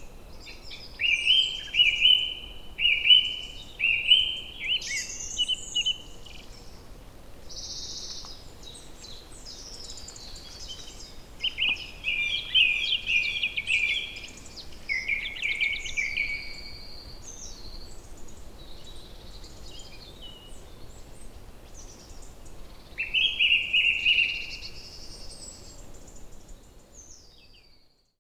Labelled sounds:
Song Thrush (Turdus philomelos)
- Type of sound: song